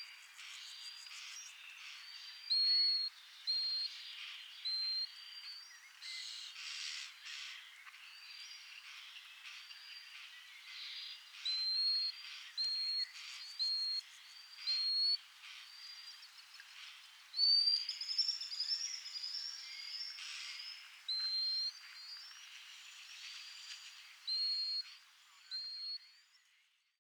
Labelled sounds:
Common Sandpiper (Actitis hypoleucos)